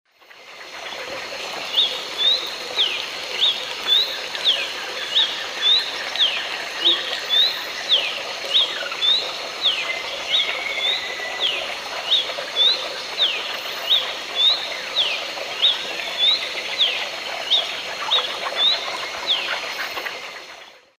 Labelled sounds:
Red-capped Cardinal (Paroaria gularis)
- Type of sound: song
- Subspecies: gularis
- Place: Pastaza: Kapawi area, left bank Río Pastaza, Ecuador
- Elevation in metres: 250